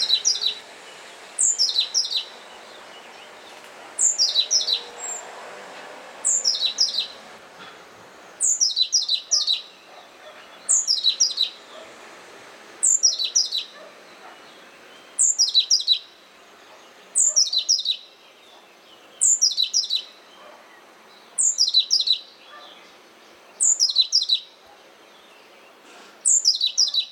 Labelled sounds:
African Blue Tit (Cyanistes teneriffae)
- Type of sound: call